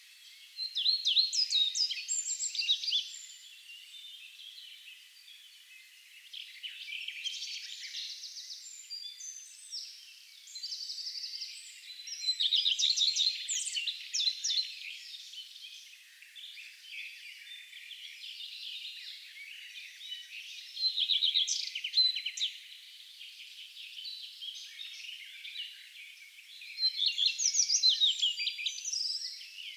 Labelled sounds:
Common Redstart (Phoenicurus phoenicurus)
- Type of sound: song
- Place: Oud-Heverlee, Vlaams-Brabant, Vlaanderen, Belgium
- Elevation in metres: 15
- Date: 2018-05-20 10:00